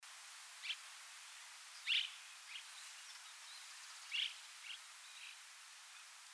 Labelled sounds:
Red-rumped Swallow (Cecropis daurica)
- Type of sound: flight call
- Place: Tanomah, Aseer Province, Saudi Arabia
- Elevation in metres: 2300
- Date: 2014-01-24 09:00
- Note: Two birds feeding